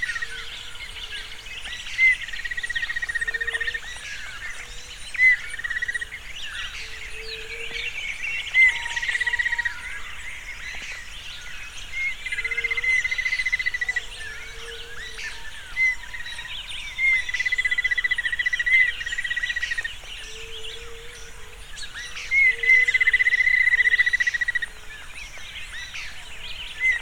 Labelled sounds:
Northern White-fringed Antwren (Formicivora intermedia)
- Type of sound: call?